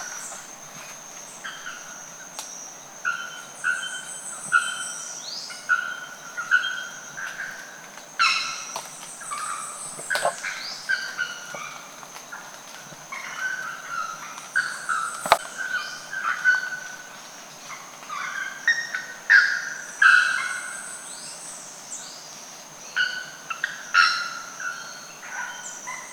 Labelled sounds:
Bare-throated Bellbird (Procnias nudicollis)
- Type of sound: song